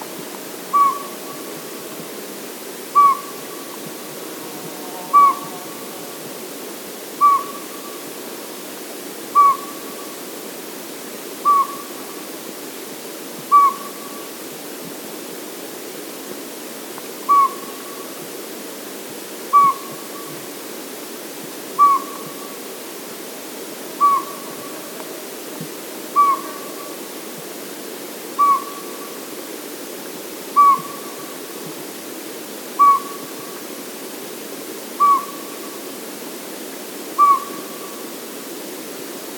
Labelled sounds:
Northern Pygmy Owl (Glaucidium californicum)
- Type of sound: call
- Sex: male
- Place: Winston Springs, San Gabriel Mountains, Los Angeles County, California, United States
- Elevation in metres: 2000
- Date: 2019-07-16 20:17
- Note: Recorded on a north-facing slope with Jeffrey pine, white fir, sugar pine, and canyon live oak. Equipment: Sony PCM-M10, Sennheiser ME62, and a Telinga 22 inch parabola hand-held. Edits: trimmed and normalized to -3 dB